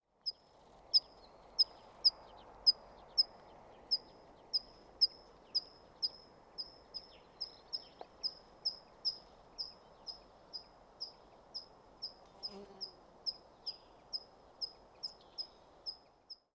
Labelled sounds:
Water Pipit (Anthus spinoletta)
- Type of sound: alarm call
- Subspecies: spinoletta
- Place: Passo Gardena, Trentino-Alto Adige, Italy
- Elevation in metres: 2200
- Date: 2022-06-23 06:00